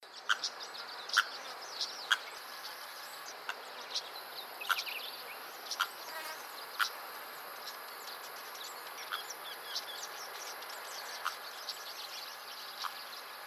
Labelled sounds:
African Darter (Anhinga rufa)
- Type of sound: call
- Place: Grahamstown, Western District, Eastern Cape, South Africa
- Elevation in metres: 420
- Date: 2018-01-03 09:00
- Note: Bird seen calling quietly from a very tall dead tree beside a stream